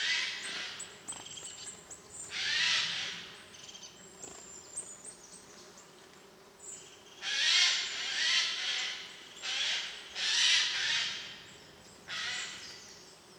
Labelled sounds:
Eurasian Jay (Garrulus glandarius)
- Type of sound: call